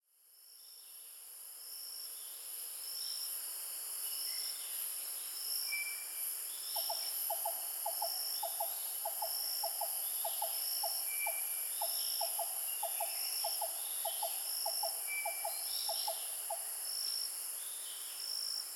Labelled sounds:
Maroon-breasted Philentoma (Philentoma velata)
- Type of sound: call, song
- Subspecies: caesia
- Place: Kubah National Park, Sarawak, Malaysia
- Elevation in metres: 200
- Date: 2022-10-16 09:30